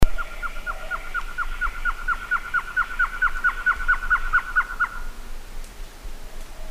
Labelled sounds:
Surucua Trogon (Trogon surrucura)
- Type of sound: song
- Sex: male
- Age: adult
- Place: complexo cárstico rio da Conceição, Taguatinga, Tocantins, Brazil
- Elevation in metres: 550
- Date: 2012-05-09 08:00